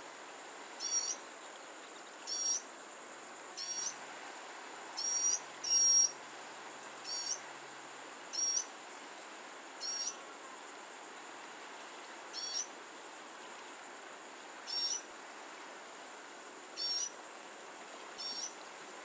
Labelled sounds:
Northern Mockingbird (Mimus polyglottos)
- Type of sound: call